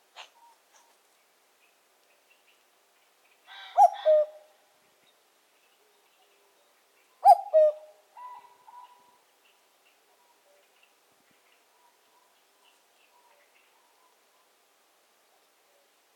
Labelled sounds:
Common Cuckoo (Cuculus canorus)